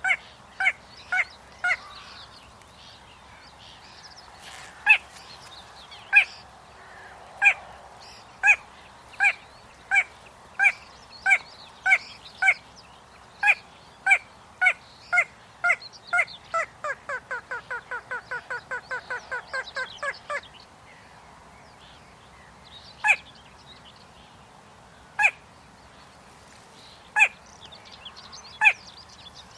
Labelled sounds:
Little Crake (Zapornia parva)
- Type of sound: song